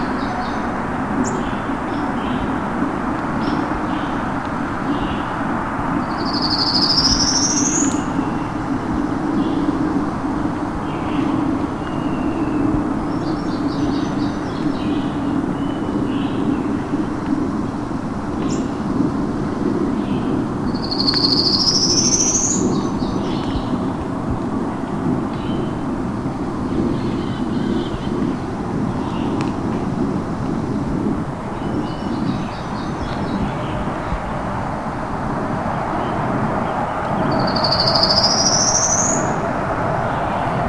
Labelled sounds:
Prairie Warbler (Setophaga discolor)
- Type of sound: call
- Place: Michigan, Pinckney SRA, United States
- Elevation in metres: 285
- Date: 2007-06-07
- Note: Score for calls, one at beginning and one after first song